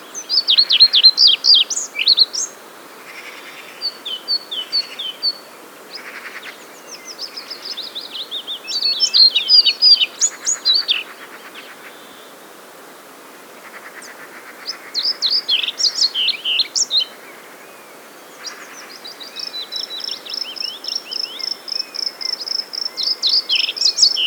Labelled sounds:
Bluethroat (Luscinia svecica)